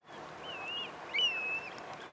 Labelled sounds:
Grey Plover (Pluvialis squatarola)
- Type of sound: call
- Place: Nordfriesland (near Sylt), Schleswig-Holstein, Germany
- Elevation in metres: 0
- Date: 2021-10-11 10:00